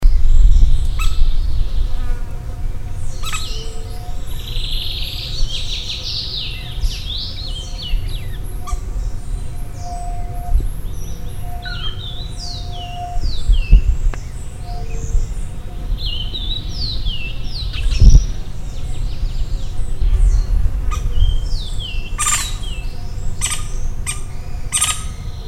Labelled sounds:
Crimson-crested Woodpecker (Campephilus melanoleucos)
- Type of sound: song
- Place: Parque Nacional Natural Macuira, Colombia
- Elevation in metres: 500
- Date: 2005-07-05 08:00